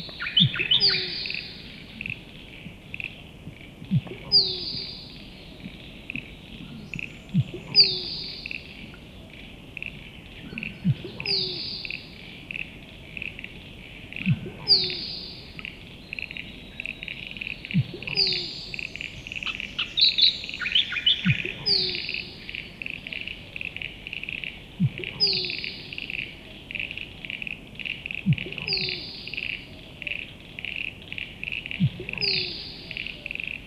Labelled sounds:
Musk Duck (Biziura lobata)
- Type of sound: song